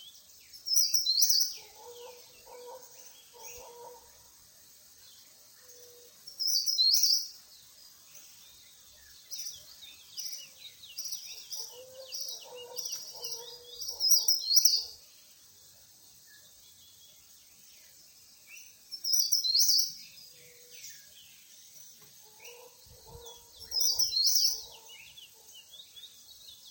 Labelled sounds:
Isthmian Wren (Cantorchilus elutus)
- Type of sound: song